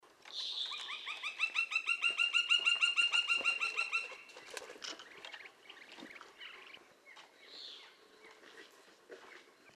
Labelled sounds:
Lineated Woodpecker (Dryocopus lineatus)
- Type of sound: song
- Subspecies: scapularis
- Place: Cañón Cieneguilla, Alamos, Sonora, MX, Mexico
- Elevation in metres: 500
- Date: 2018-05-14 08:40